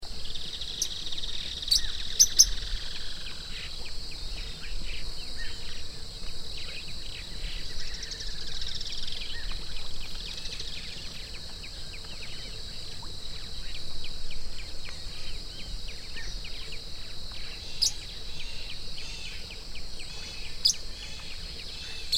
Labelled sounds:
Yellow-lored Tody-Flycatcher (Todirostrum poliocephalum)
- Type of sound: call
- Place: Reserva Ecológica de Guapi Açu (REGUA), RJ, Brazil
- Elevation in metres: 30
- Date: 2014-08-15 09:02